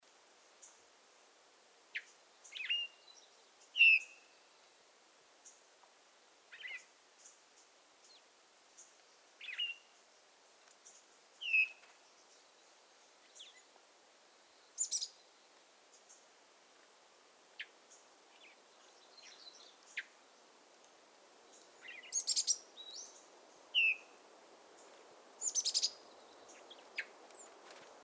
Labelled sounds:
Hermit Thrush (Catharus guttatus)
- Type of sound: call
- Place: Observatorio area, Sierra San Pedro Martir, Baja California, Mexico
- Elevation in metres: 2700
- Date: 2006-05-09
- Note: includes chup and hard jeer calls, one of two cuts, the thrush agitated at something (not RPB)